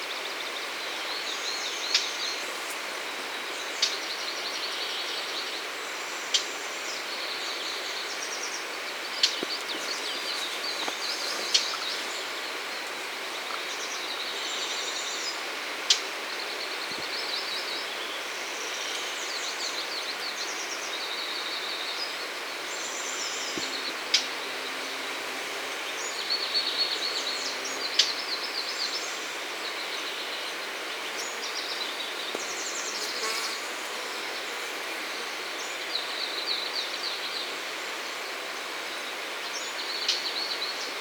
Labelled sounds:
Lesser Whitethroat (Curruca curruca)
- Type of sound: call
- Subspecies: blythi
- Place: Slyudyansky District, Irkutskaya oblast, Russian Federation
- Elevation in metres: 500
- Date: 2019-06-26 05:00